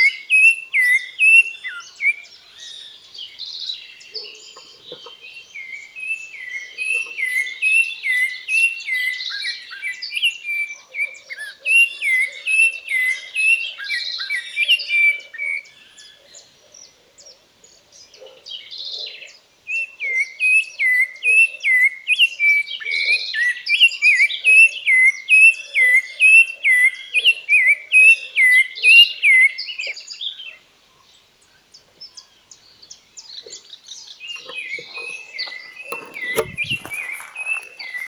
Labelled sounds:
Rufous-bellied Thrush (Turdus rufiventris)
- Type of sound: song